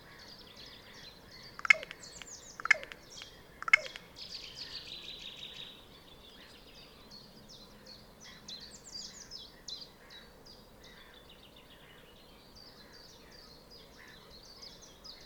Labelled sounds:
Carrion Crow (Corvus corone)
- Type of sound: song